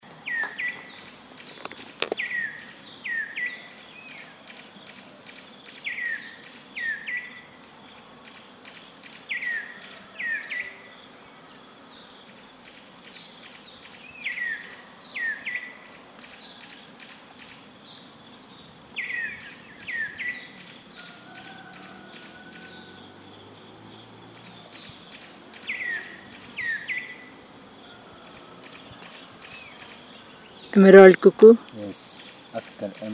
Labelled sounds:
African Emerald Cuckoo (Chrysococcyx cupreus)
- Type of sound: call
- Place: Kirua, Moshi Rural, Kilimanjaro Region, Tanzania
- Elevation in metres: 1200
- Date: 2019-09-28 09:30
- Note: Background has an interesting call but I have not identified it yet